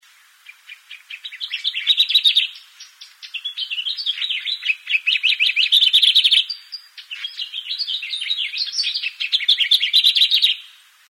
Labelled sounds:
Two-banded Warbler (Myiothlypis bivittata)
- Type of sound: song
- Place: Tariquia, El Cajón, Tarija, Bolivia
- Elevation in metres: 600
- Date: 2004-09-08 7:29